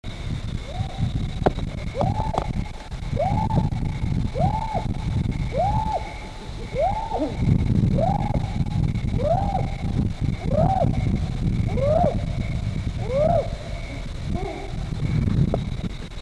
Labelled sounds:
Black-banded Owl (Strix huhula)
- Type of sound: call
- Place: Calilegua NP, Jujuy, Argentina
- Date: 1997-02-10 21:30